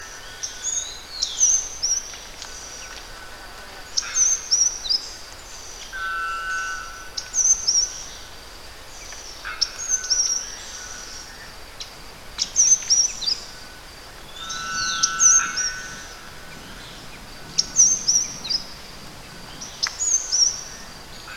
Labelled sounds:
White-winged Tanager (Piranga leucoptera)
- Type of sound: song
- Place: Upper escalera, Bolivar, Venezuela
- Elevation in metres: 1000
- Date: 2002-08-01 09:30
- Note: ID certainty 100%. (Archiv. tape 157 side B track 8 seq. B)